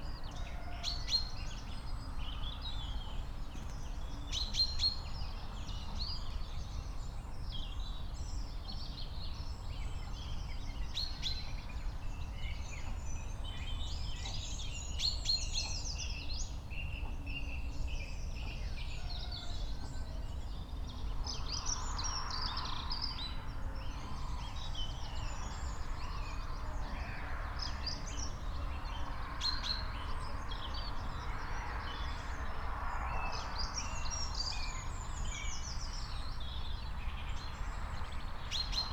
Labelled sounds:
Eurasian Treecreeper (Certhia familiaris)
- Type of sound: song